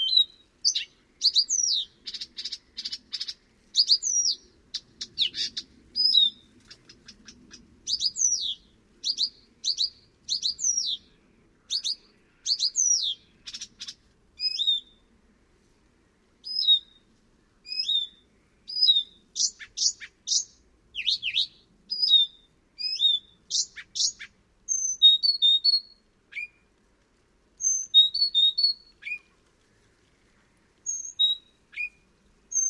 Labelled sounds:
Blyth's Reed Warbler (Acrocephalus dumetorum)
- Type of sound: song